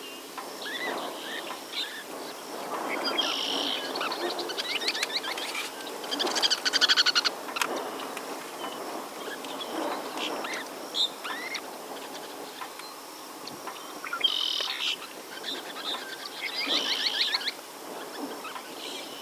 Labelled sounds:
Semipalmated Sandpiper (Calidris pusilla)